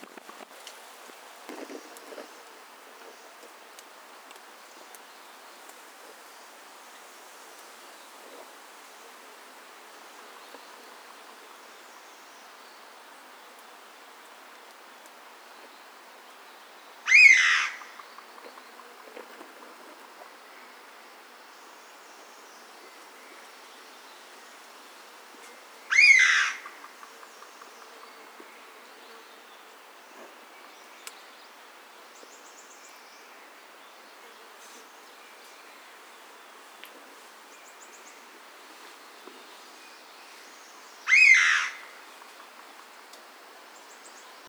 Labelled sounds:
Chinese Bamboo Partridge (Bambusicola thoracicus)